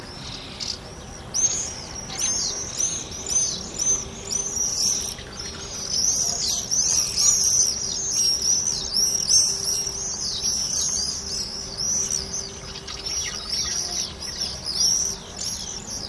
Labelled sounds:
Common Swift (Apus apus)
- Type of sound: call
- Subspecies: apus
- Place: Tykocin, Poland
- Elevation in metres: 80
- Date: 2011-05-26
- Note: 'screaming party' of birds swirling around nesting colony in the evening, screaming their typical calls